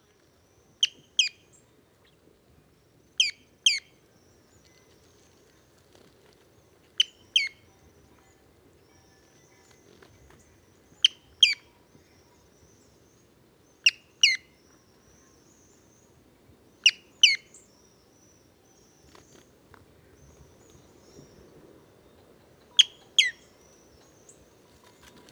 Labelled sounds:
Pearly-vented Tody-Tyrant (Hemitriccus margaritaceiventer)
- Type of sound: call
- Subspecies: wuchereri
- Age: adult
- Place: Damião, Paraíba, Brazil
- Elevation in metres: 600
- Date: 2022-10-30 08:00